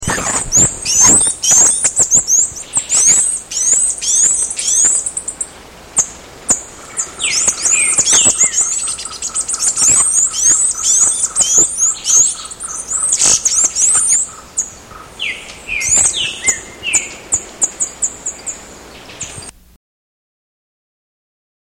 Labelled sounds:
Brown Tanager (Orchesticus abeillei)
- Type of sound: call, song
- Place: Reserva Ecológica de Guapiaçu, RJ, Brazil
- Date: 2006-08-08 13:38